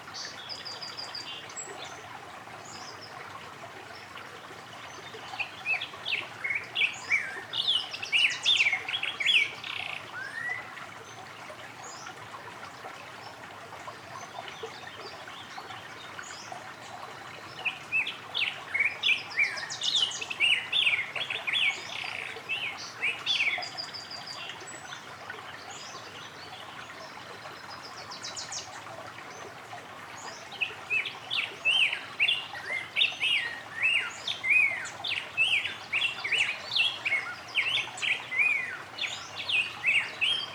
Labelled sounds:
Black-headed Grosbeak (Pheucticus melanocephalus)
- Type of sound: song